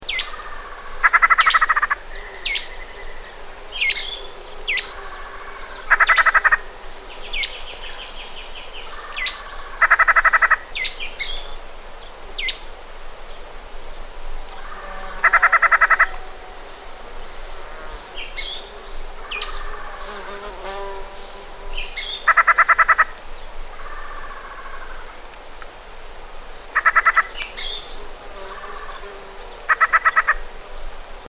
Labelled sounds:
Planalto Slaty Antshrike (Thamnophilus pelzelni)
- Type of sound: chamado
- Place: Área 7 - Consultoria Terracal, Guadalupe-PI, Piauí, Brazil
- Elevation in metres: 135
- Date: 2015-03-22 06:05
- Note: remarks:Fêmea; habitat:Cerrado/Caatinga; recorder:Sony PCM-M10; microphone:Sennheiser ME-066; volume setting:5.; weather:Nublado